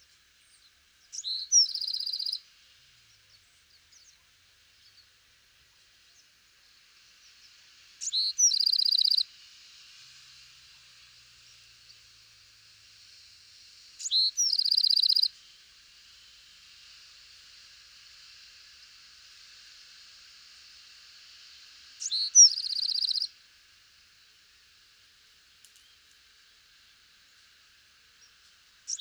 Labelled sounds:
Bewick's Wren (Thryomanes bewickii)
- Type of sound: song